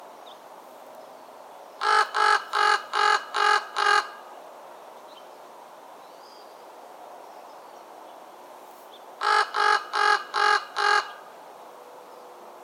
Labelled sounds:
Northern Raven (Corvus corax)
- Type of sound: call
- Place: Hidden Hills, Los Angeles County, California, United States
- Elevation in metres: 320
- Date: 2020-10-18 08:30